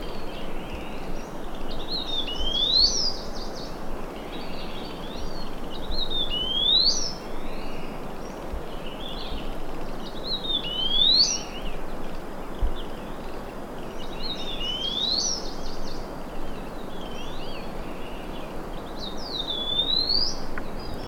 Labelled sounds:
Aberrant Bush Warbler (Horornis flavolivaceus)
- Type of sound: song